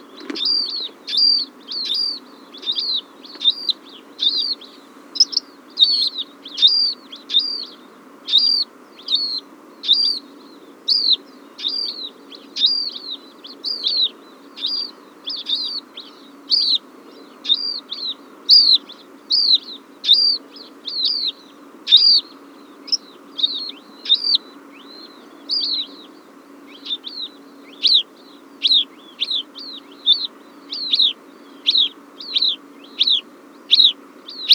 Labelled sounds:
Mediterranean Short-toed Lark (Alaudala rufescens)
- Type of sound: song